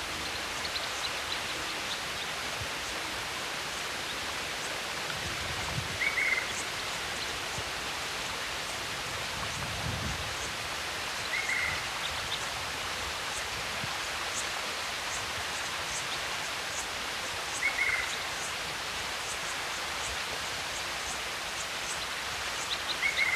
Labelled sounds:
Chami Antpitta (Grallaria alvarezi)
- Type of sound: song